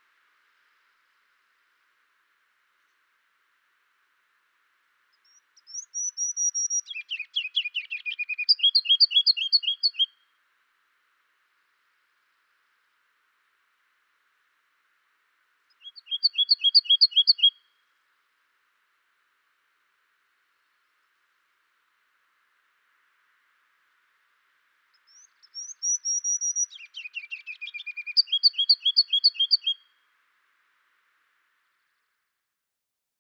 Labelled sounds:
Ruby-crowned Kinglet (Corthylio calendula)
- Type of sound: song